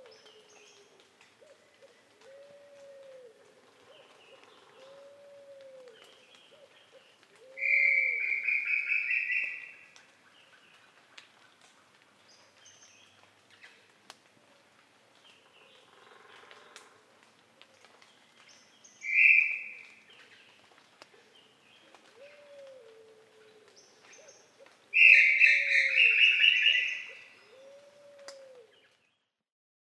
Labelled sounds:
Brown Tinamou (Crypturellus obsoletus)